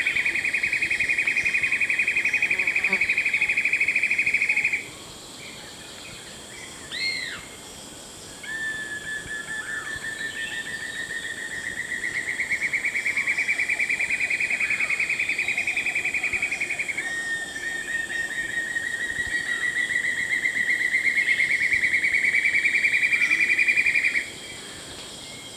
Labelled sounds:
Black-and-yellow Broadbill (Eurylaimus ochromalus)